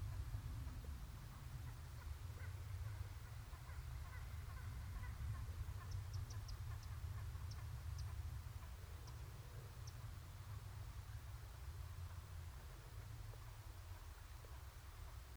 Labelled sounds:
Spanish Imperial Eagle (Aquila adalberti)
- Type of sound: flight call